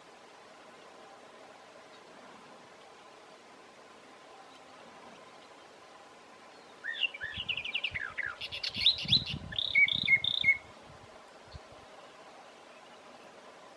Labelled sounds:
Eastern Orphean Warbler (Curruca crassirostris)
- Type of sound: song